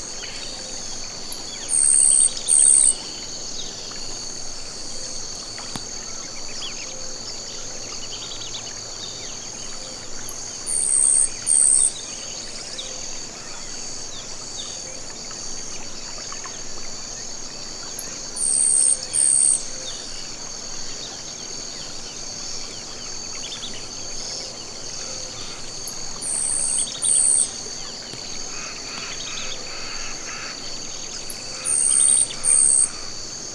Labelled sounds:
Yellow-browed Sparrow (Ammodramus aurifrons)
- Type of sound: song
- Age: adult
- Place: Bosque de Guaduas - Finca Cuernavaca / Morelia, Caquetá, Colombia
- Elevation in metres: 240
- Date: 2023-08-27 07:30